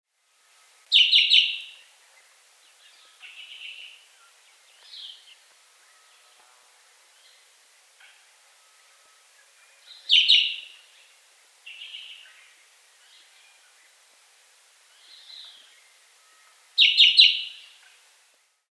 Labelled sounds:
Yellow-throated Bush Sparrow (Gymnoris superciliaris)
- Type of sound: song?
- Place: Kasanka National Park, Zambia
- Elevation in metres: 1200
- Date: 2020-04-10